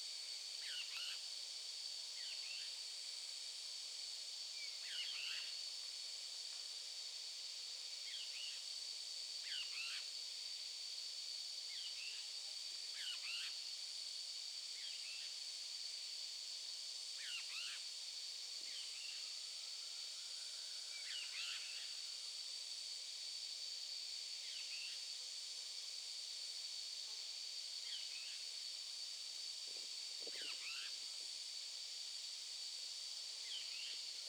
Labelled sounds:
Sharp-tailed Starling (Lamprotornis acuticaudus)
- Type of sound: call
- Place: Chingola, Copperbelt Province, Zambia
- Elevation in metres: 1300
- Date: 2019-10-01 11:00